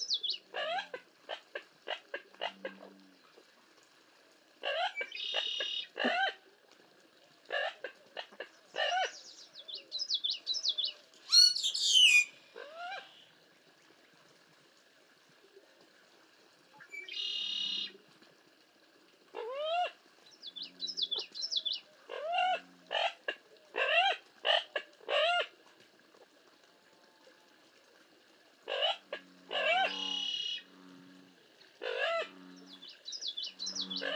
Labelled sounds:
American Coot (Fulica americana)
- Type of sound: call